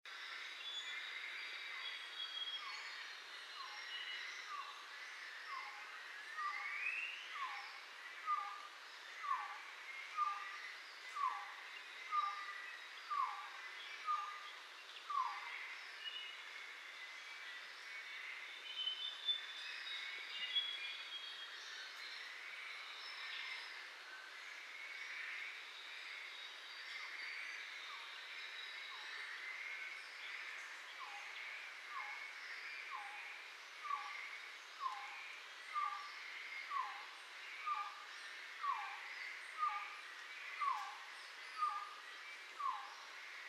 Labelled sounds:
Resplendent Quetzal (Pharomachrus mocinno)
- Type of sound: call, flight call, song
- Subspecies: mocinno
- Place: Campamento El Triunfo, Chiapas, Mexico
- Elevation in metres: 1900
- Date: 2015-03-24 05:57
- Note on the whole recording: interval shortened at 1:52, then one more song and a flight call